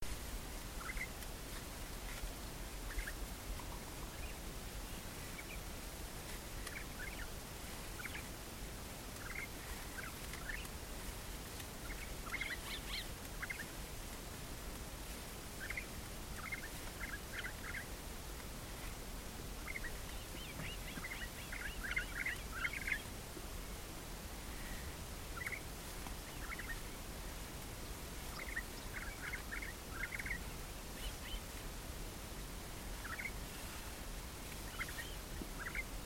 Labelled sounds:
Pale-winged Starling (Onychognathus nabouroup)
- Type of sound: song
- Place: Camdeboo Local Municipality, Western District, Eastern Cape, South Africa
- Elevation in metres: 1000
- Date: 2020-06-16 09:30